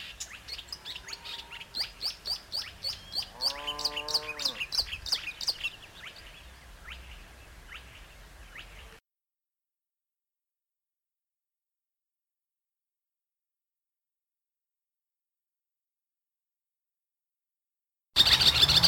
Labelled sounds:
Marsh Warbler (Acrocephalus palustris)
- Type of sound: song